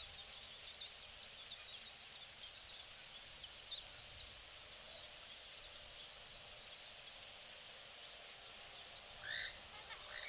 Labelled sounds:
Common Chiffchaff (Phylloscopus collybita)